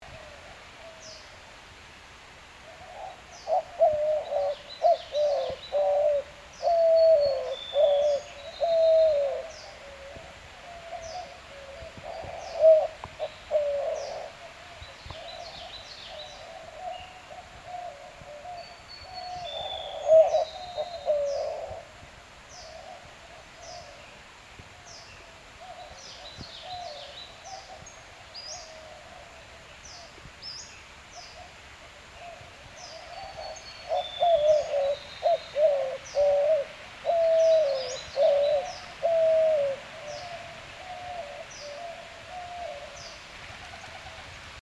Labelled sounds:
White-winged Dove (Zenaida asiatica)
- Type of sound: song
- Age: adult
- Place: Crane Roost, Cibola National Wildlife Refuge, La Paz County, Arizona, United States
- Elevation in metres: 70
- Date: 2020-05-11 06:30
- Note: About 7m away in cottonwood grove